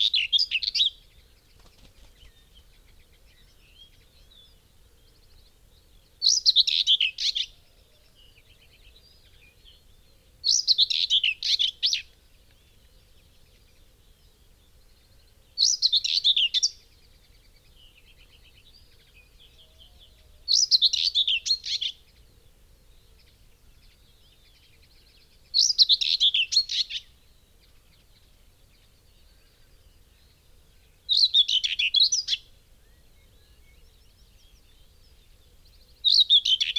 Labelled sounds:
Common Whitethroat (Curruca communis)